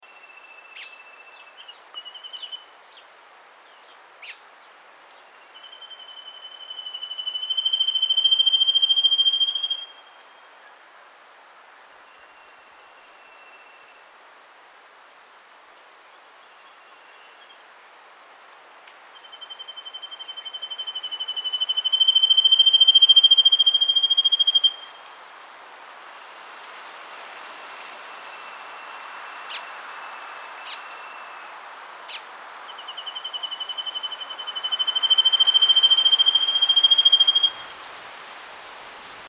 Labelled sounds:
Trilling Cisticola (Cisticola woosnami)
- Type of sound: song
- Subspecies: lufira
- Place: Malawi - Luwawa Forest Lodge area, Mzimba, Northern Region, Malawi
- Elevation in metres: 1600
- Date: 2015-11-28 15:37